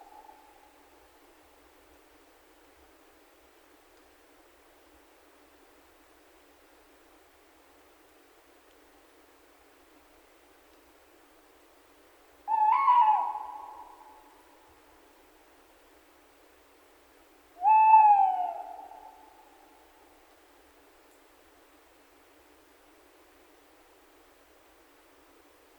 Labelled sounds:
Tawny Owl (Strix aluco)